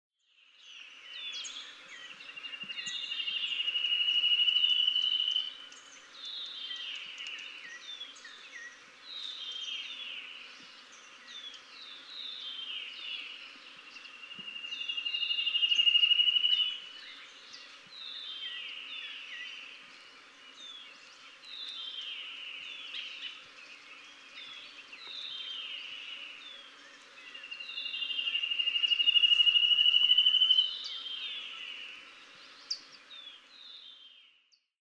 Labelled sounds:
Trilling Cisticola (Cisticola woosnami)
- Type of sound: song
- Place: Mutinondo Wilderness area, Northern Province, Zambia
- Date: 2016-09-13 07:30